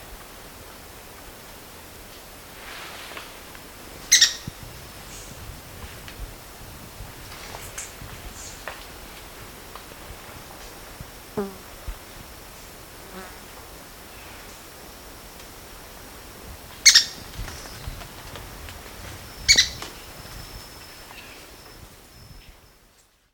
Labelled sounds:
Stub-tailed Spadebill (Platyrinchus cancrominus)
- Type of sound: call